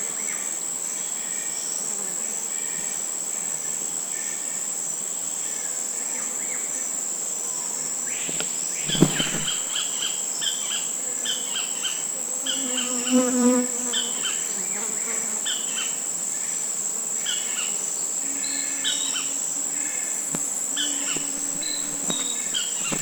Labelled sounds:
Ruddy Spinetail (Synallaxis rutilans)
- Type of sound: song